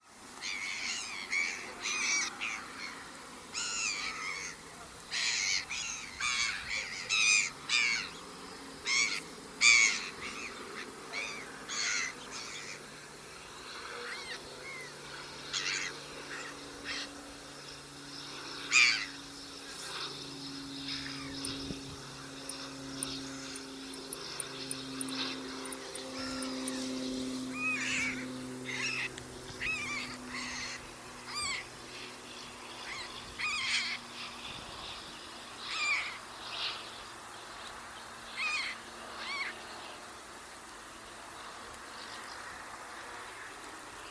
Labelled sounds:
Black-headed Gull (Chroicocephalus ridibundus)
- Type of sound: call
- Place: Paul de Lagos, Lagos, Faro, Portugal
- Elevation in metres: 30
- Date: 2022-08-24 11:41